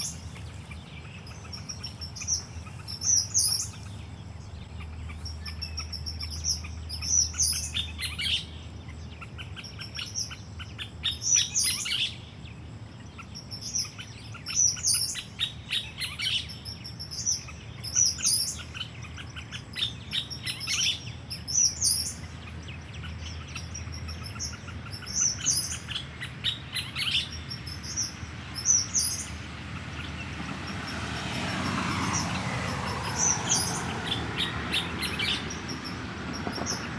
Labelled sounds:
Scissor-tailed Flycatcher (Tyrannus forficatus)